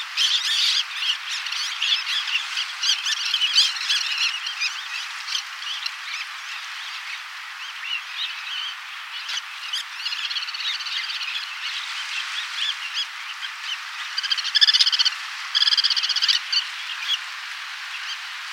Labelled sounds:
Surfbird (Calidris virgata)
- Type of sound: call